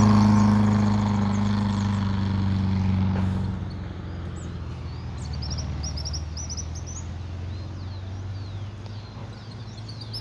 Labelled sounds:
Tropical Kingbird (Tyrannus melancholicus)
- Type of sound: song